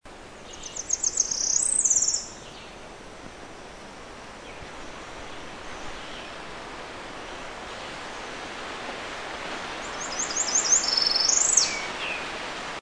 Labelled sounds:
Tropical Parula (Setophaga pitiayumi)
- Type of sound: song
- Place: Serra da Uruburetama, state of Ceara, NE Brazil, Brazil
- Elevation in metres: 600
- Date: 2010-04-07